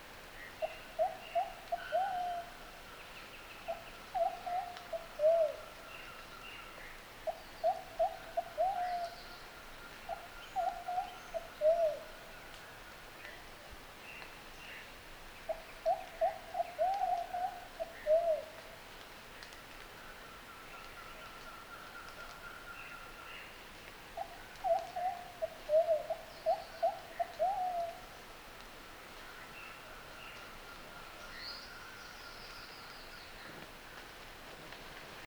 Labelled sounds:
Plumbeous Pigeon (Patagioenas plumbea)
- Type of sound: song